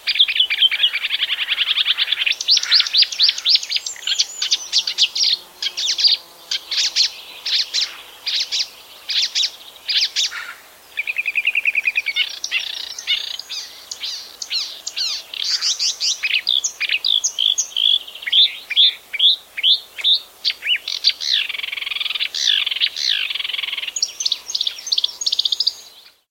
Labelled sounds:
Marsh Warbler (Acrocephalus palustris)
- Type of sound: song